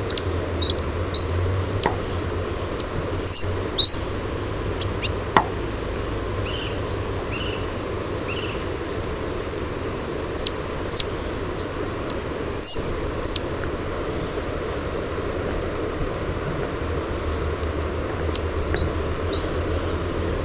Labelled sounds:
Scaly-breasted Hummingbird (Phaeochroa cuvierii)
- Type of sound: song